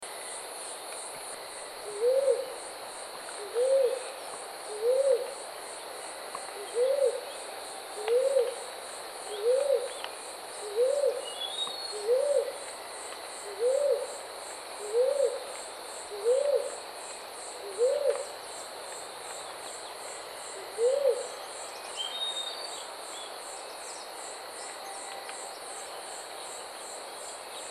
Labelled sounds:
Barred Cuckoo-Dove (Macropygia unchall)
- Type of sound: song
- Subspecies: unchall
- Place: Tapan Road, West Sumatra, Sumatra, Indonesia
- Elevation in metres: 1000
- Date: 2016-07-09 06:22